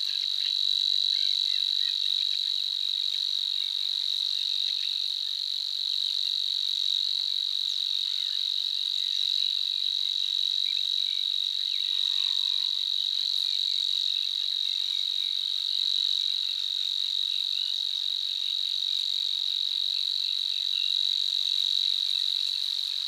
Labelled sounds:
Savi's Warbler (Locustella luscinioides)
- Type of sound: song